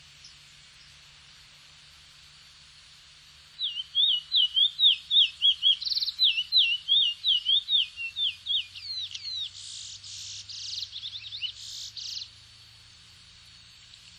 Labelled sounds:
Chestnut-bellied Seed Finch (Sporophila angolensis)
- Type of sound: song
- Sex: male
- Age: juvenile
- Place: Estufa 2, Ubatuba, São Paulo, Brazil
- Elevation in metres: 10
- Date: 2016-11-26 10:03
- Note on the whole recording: Indivíduo macho juvenil , encontrado em fragmento secundário de restinga baixa e alagada , próximo à um brejo de restinga e à floresta pantanosa de restinga. Indivíduo sozinho , cantava na copa de árvores à poucos metros do solo , na mesma região onde um casal foi registrado por mim , em 22/Abril/2016 . O local margeia uma rodovia movimentada , sendo possível ouvir a sirene de uma ambulância nos fundos da gravação . Não foi usado playback , a ave cantava livremente apesar de ser ameaçada pelo tráfico de animais